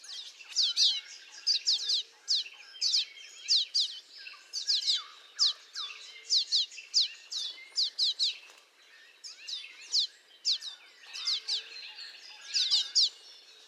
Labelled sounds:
Black-headed Siskin (Spinus notatus)
- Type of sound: call